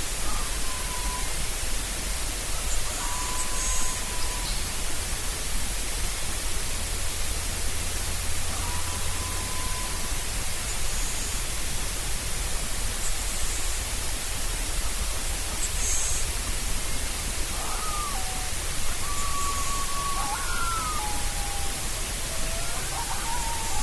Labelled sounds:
LeConte's Sparrow (Ammospiza leconteii)
- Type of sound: song